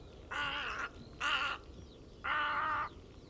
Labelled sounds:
Little Egret (Egretta garzetta)
- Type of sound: flight call
- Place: Genêts, Manche, Normandie, France
- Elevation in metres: 10
- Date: 2021-02-15 14:00